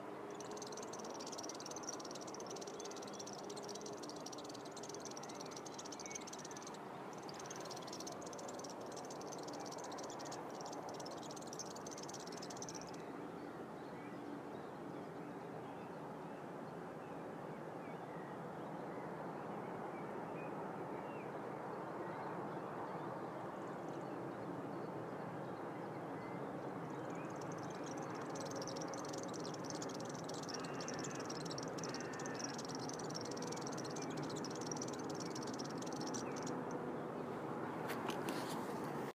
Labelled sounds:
Common Grasshopper Warbler (Locustella naevia)
- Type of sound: song